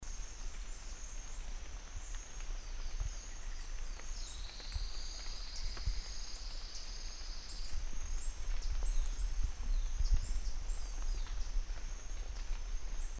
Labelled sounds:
Foothill Elaenia (Myiopagis olallai)
- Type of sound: song
- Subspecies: olallai
- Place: Nuevo Mundo, Resguardo Indígena Jardín de la Sierra, Orito, Putumayo, Colombia
- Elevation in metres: 904
- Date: 2016-05-24 09:00
- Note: First record of the nominate olallai for Colombia made in the SE of the country. Cuervo et al. 2014 included this species for the country when they described coopmansi from the N C Andes, and incognita from Perija, but the nominate had not been recorded for the country previously. Short note in preparation about this range extension of some 100km to the N. ... see also XC322061